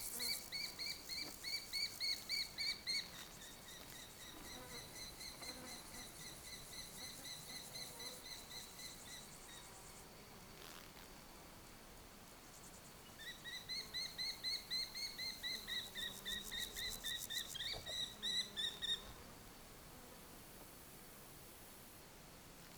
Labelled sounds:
Common Kestrel (Falco tinnunculus)
- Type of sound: begging call